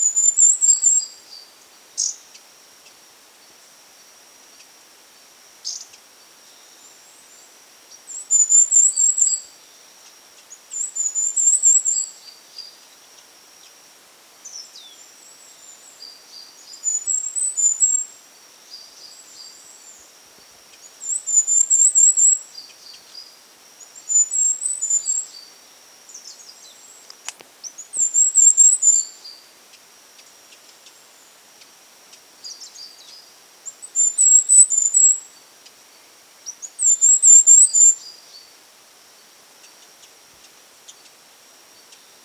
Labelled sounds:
Sunda Warbler (Phylloscopus grammiceps)